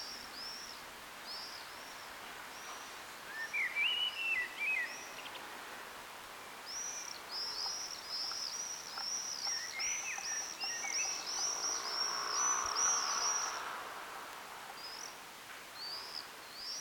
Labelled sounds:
Common Swift (Apus apus)